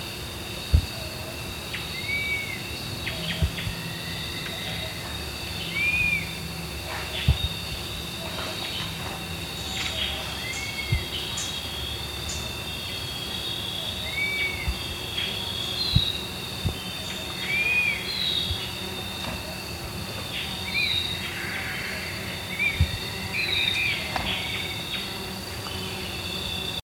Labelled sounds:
Dusky-capped Flycatcher (Myiarchus tuberculifer)